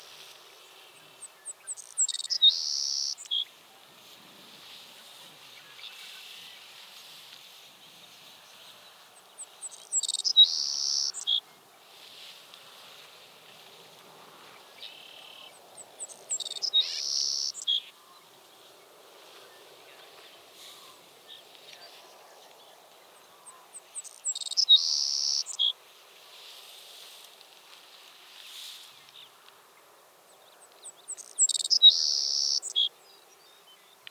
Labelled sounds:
Savannah Sparrow (Passerculus sandwichensis)
- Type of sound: song
- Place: Colorado (near Hayden), Routt County, Colorado, United States
- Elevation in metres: 2000
- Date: 2017-06-03 10:05
- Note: In this series of songs, each song is the same. This is an example of a sparrow that sings the same song over and over again. (Many don't.) The 5th song in this series is the same as XC374020